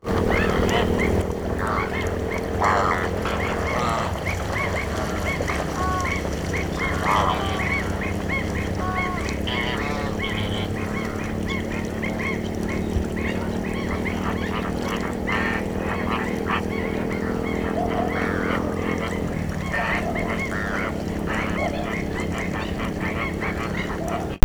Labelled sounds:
American Flamingo (Phoenicopterus ruber)
- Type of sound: call
- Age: adult
- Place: Localidad Reserva Estatal El Palmar--Santuario de los Flamencos, Mexico
- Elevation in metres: 0
- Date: 2024-02-02 07:30